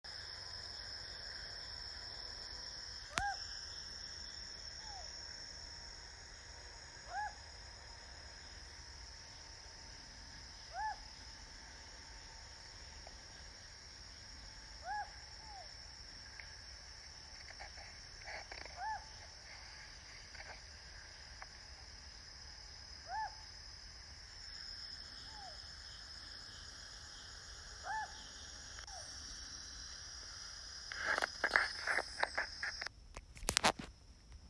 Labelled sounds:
Collared Scops Owl (Otus lettia)
- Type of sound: call, song
- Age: adult
- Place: Hong Kong, Southern District, Hong Kong Island, China
- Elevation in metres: 240
- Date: 2021-01-23 19:30